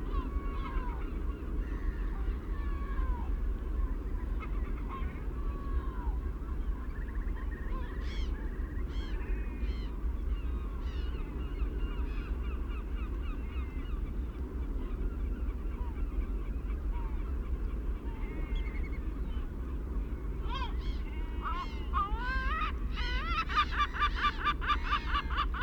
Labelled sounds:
Black-headed Gull (Chroicocephalus ridibundus)